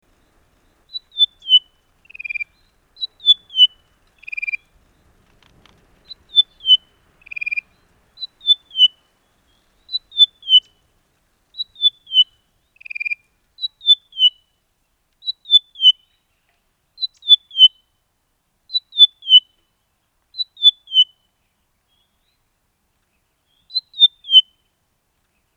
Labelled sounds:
Grey-headed Batis (Batis orientalis)
- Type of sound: song
- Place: Awash National Park, Ethiopia
- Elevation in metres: 1000
- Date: 2014-12-25 11:10
- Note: song from the same bird as in XC244613, in response to playback